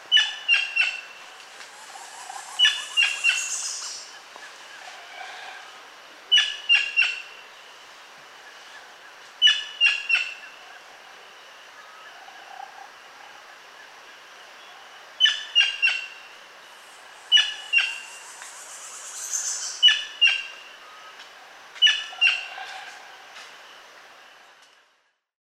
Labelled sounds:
Blue-breasted Kingfisher (Halcyon malimbica)
- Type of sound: call